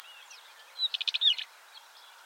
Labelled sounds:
Northern Wheatear (Oenanthe oenanthe)
- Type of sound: song
- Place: Main-Taunus-Kreis (near Flörsheim am Main), Darmstadt, Hessen, Germany
- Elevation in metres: 120
- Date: 2021-05-08 06:00